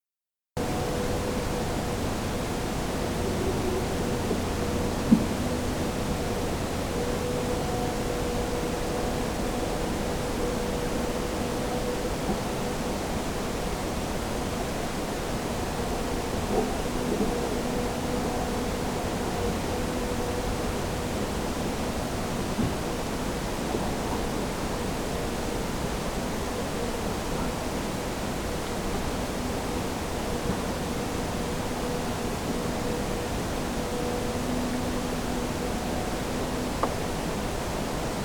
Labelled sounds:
Ural Owl (Strix uralensis)
- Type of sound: song